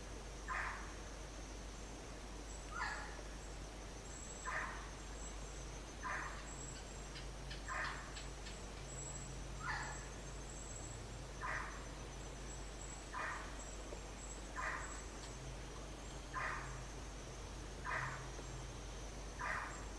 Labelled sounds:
Hornbill Friarbird (Philemon yorki)
- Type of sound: call